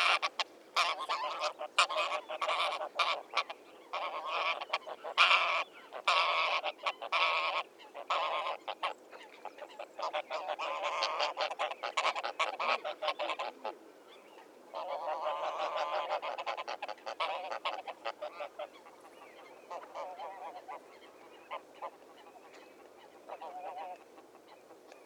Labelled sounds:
Greylag Goose (Anser anser)